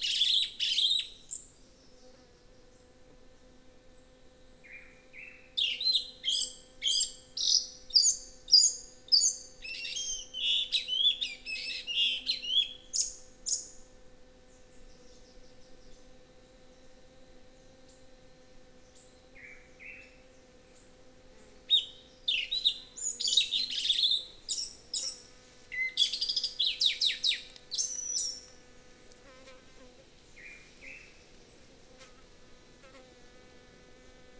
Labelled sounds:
Yellow-legged Thrush (Turdus flavipes)
- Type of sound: song